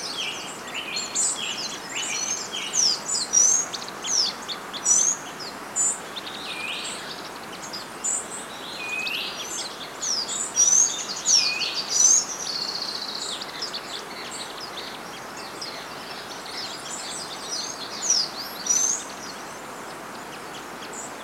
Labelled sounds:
Black-capped Hemispingus (Kleinothraupis atropileus)
- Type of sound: song